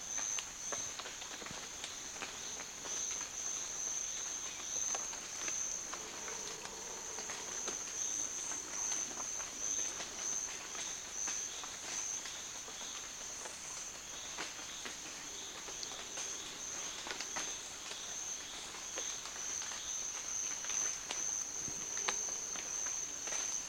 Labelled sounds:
Salvin's Curassow (Mitu salvini)
- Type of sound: call